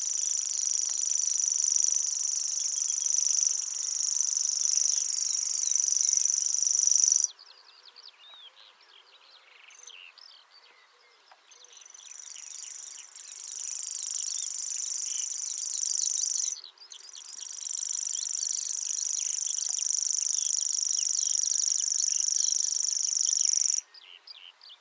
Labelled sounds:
Common Grasshopper Warbler (Locustella naevia)
- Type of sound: song